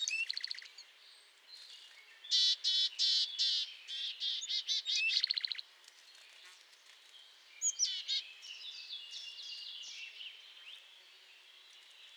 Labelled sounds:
Willow Tit (Poecile montanus)